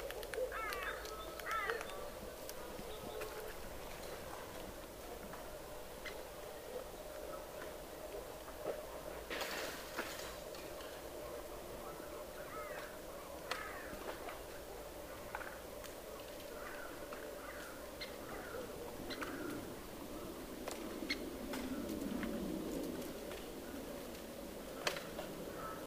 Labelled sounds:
Lesser Spotted Woodpecker (Dryobates minor)
- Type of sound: call